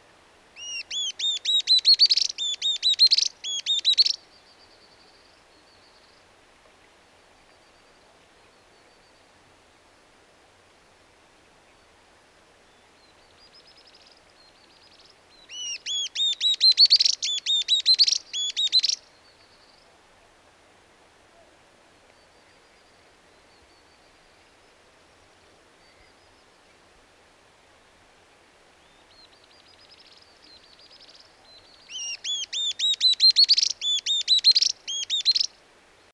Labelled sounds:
Itatiaia Spinetail (Asthenes moreirae)
- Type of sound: song